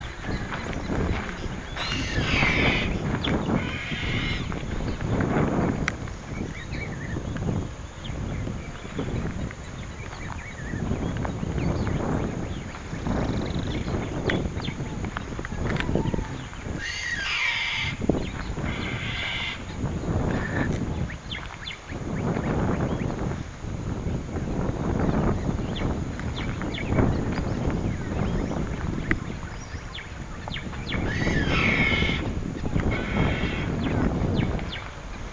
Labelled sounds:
Yellow-headed Caracara (Milvago chimachima)
- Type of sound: song
- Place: Bachaquero, Venezuela
- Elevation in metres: 10
- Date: 2011-03-16